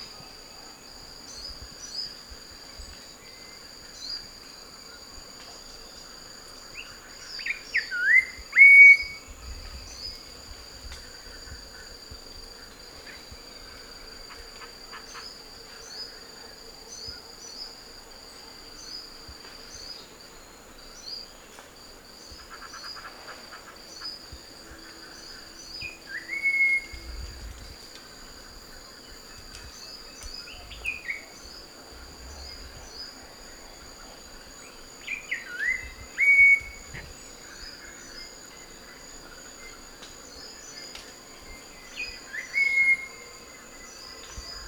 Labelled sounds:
Tanzanian Illadopsis (Illadopsis distans)
- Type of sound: song